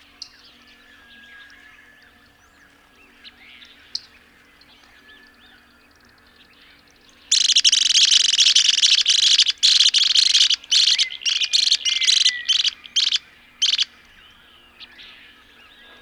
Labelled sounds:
Rufous-sided Pygmy Tyrant (Euscarthmus rufomarginatus)
- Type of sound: call